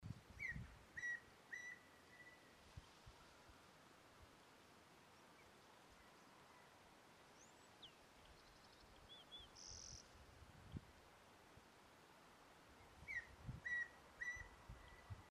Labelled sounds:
Tawny Antpitta (Grallaria quitensis)
- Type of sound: song
- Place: Azuay, Ecuador
- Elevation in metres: 4000
- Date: 2014-10-29 09:00